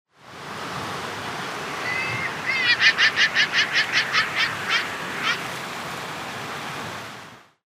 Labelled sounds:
Heermann's Gull (Larus heermanni)
- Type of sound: call
- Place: La Jolla Cove, San Diego County, California, United States
- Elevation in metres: 10
- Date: 2017-01-09 06:36